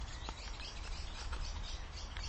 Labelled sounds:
Common Blackbird (Turdus merula)
- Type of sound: alarm call, call
- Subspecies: merula
- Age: adult
- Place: Gmina Kęty (near Kęty), Powiat oświęcimski, Małopolskie, Poland
- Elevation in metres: 280
- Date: 2021-05-18 11:40